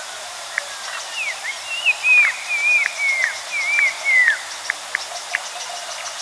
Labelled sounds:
Black-crowned Tchagra (Tchagra senegalus)
- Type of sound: song
- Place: Ibofwe, Kilolo, Mkoa wa Iringa, Tanzania
- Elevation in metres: 1900
- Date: 2019-01-02 11:00